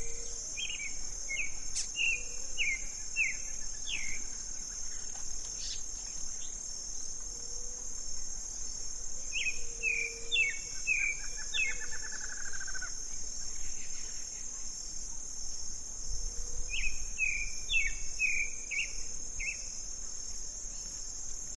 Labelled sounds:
Creamy-bellied Thrush (Turdus amaurochalinus)
- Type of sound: song